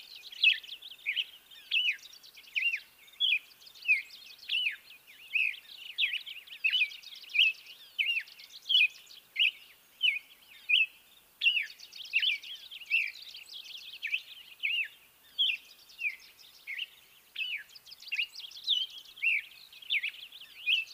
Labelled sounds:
Hepatic Tanager (Piranga hepatica)
- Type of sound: song